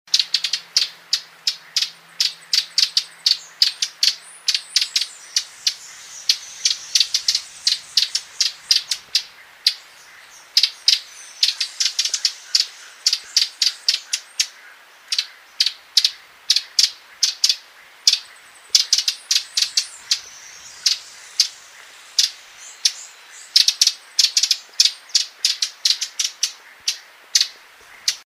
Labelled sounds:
Coraya Wren (Pheugopedius coraya)
- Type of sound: call
- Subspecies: ridgwayi
- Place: La Escalera, Bolívar, Venezuela
- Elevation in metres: 1400
- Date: 2009-03-20